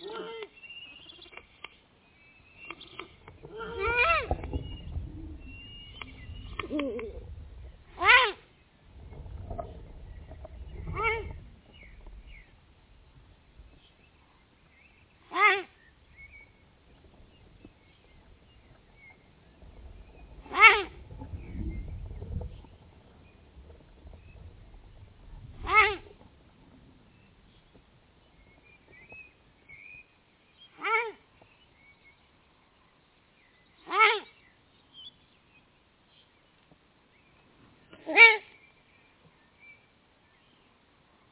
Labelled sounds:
Eurasian Eagle-Owl (Bubo bubo)